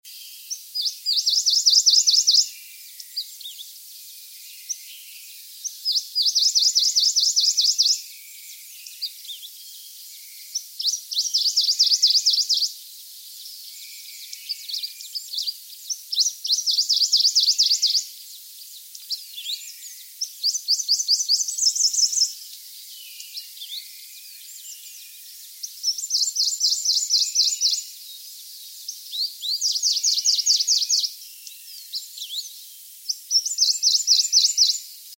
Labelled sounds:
Claudia's Leaf Warbler (Phylloscopus claudiae)
- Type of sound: song
- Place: China Mian shan, Shanxi province, China
- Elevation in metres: 1600
- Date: 2006-05-05 06:00